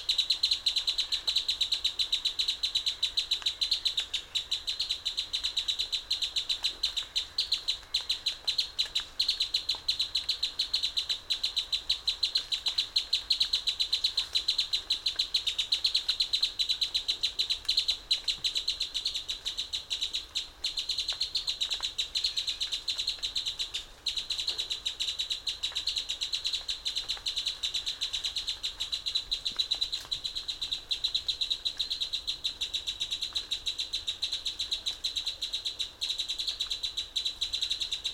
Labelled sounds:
Curve-winged Sabrewing (Pampa curvipennis)
- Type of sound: alarm call